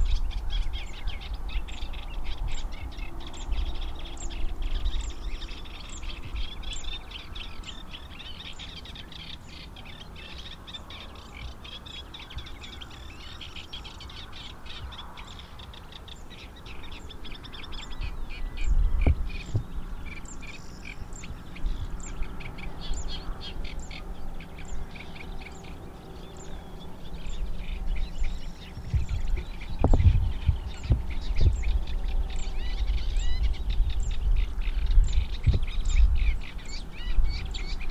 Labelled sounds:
Eurasian Reed Warbler (Acrocephalus scirpaceus)
- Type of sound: song